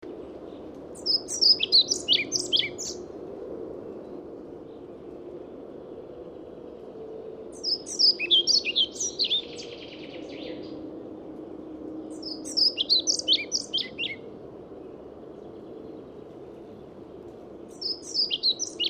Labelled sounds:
European Pied Flycatcher (Ficedula hypoleuca)
- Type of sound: song
- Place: Viernheimer Heide, Germany
- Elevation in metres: 98
- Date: 2010-04-29 14:20